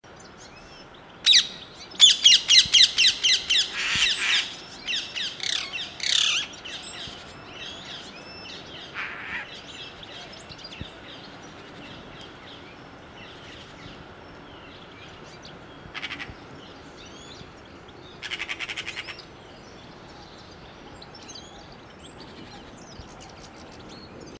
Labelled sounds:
Rose-ringed Parakeet (Psittacula krameri)
- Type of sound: call, flight call
- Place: D, NW, LEV, Opladen. Imbacher Weg, Garten und Gartenbrachen, Germany
- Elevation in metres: 80
- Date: 2021-12-17 12:42